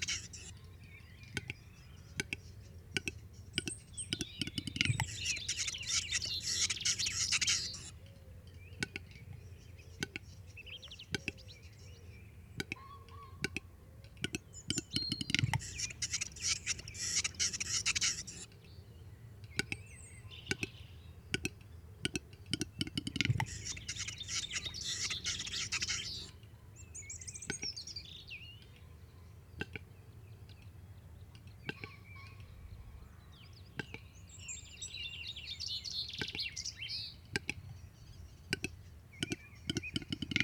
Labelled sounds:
Western Capercaillie (Tetrao urogallus)
- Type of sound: song